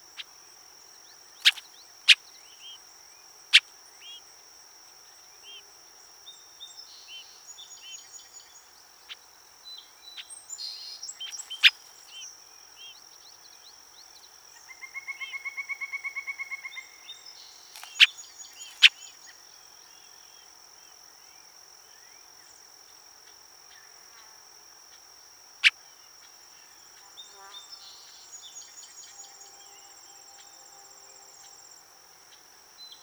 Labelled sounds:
Orchard Oriole (Icterus spurius)